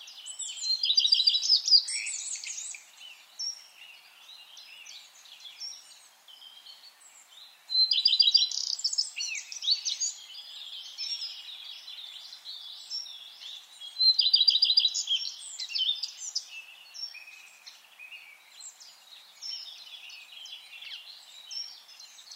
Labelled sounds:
Common Redstart (Phoenicurus phoenicurus)
- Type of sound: song